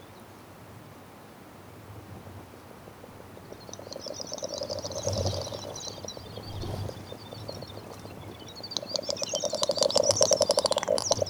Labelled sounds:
Great Snipe (Gallinago media)
- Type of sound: song